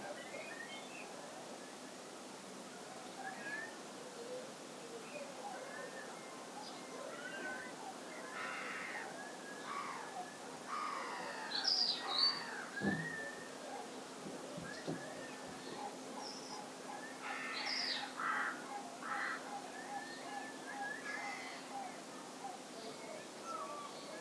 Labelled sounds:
Dunnock (Prunella modularis)